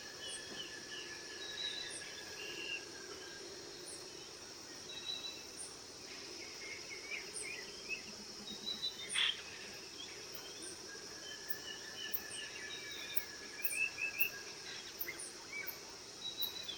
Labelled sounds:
Greyish Mourner (Rhytipterna simplex)
- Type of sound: song
- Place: Providencia Trail, Parque Nacional Yasuni, Orellana, Ecuador
- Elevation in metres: 240
- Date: 2015-09-21 06:00
- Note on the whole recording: This recording is part of a recording made at dawn in Yasuni National Park, province of Orellana, Ecuador. I tried to separate the main voices that were heard at that moment. If anyone is interested I have the original recording